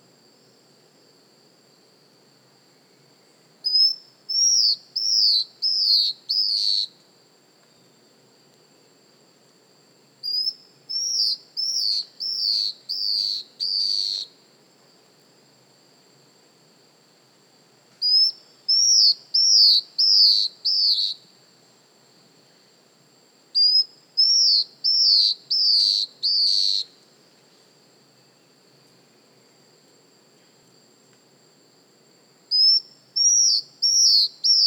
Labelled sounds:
Scaled Antbird (Drymophila squamata)
- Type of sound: song
- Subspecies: squamata
- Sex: male
- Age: adult
- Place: Porto Seguro, Bahia, Brazil
- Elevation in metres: 60
- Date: 2023-09-19 09:34